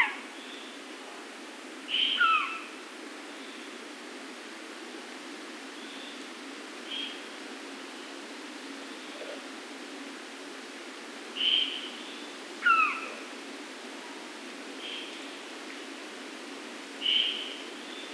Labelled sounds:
Australian Owlet-nightjar (Aegotheles cristatus)
- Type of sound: call